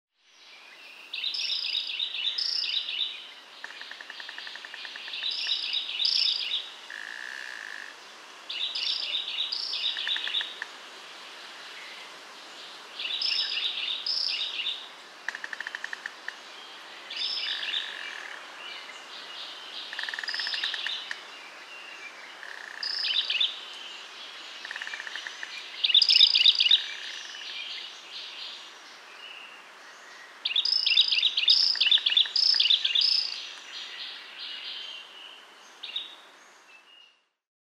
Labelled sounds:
Bar-throated Apalis (Apalis thoracica)
- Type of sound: song
- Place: Chowo forest, Nyika NP, Zambia
- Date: 2017-12-09 08:00
- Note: Duet with female rattle